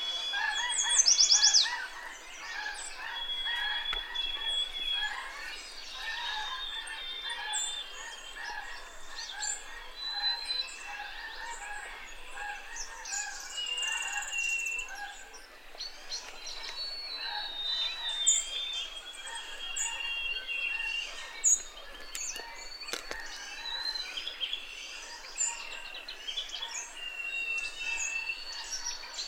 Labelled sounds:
Harris's Sparrow (Zonotrichia querula)